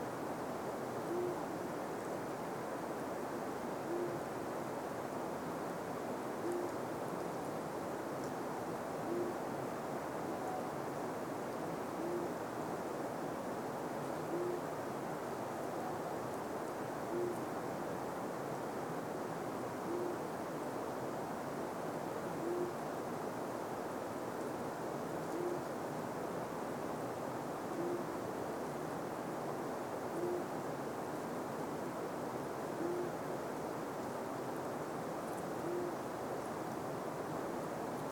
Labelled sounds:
Long-eared Owl (Asio otus)
- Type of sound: song